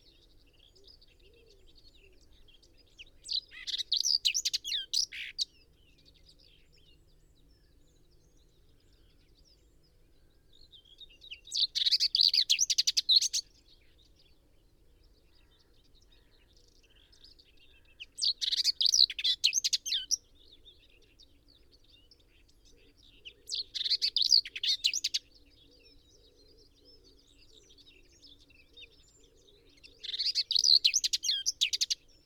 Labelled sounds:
Common Whitethroat (Curruca communis)
- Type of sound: song